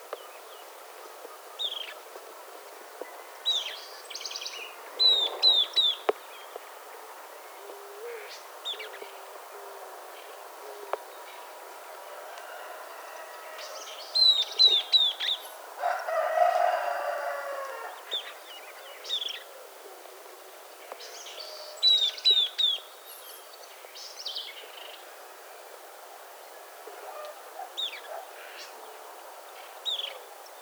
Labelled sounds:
Southern Beardless Tyrannulet (Camptostoma obsoletum)
- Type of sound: call
- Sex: male
- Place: Vilcabamba, Loja, Ecuador
- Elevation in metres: 1600
- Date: 2023-03-24 07:30